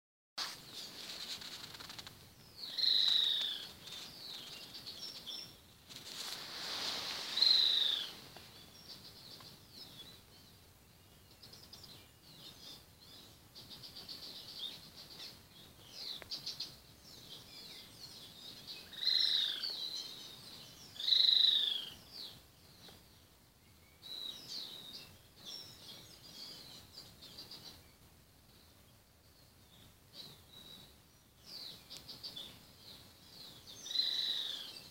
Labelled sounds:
Perija Tapaculo (Scytalopus perijanus)
- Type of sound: call
- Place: Serranía del Perijá. Departamento de Cesar, Municipio de Manaure, Vereda Antonio, El Cinco, Colombia
- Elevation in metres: 2500
- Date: 2014-09-08 11:00
- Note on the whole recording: Have included this population within meridanus, for now, given postulated relationship in Hilty (2003) and Salaman et al. (2007), and bearing in mind the discussion in Donegan & Avendaño-C. (2008), but it is to be described as a new taxon, presumably at species level, shortly. All three recordings involve different individuals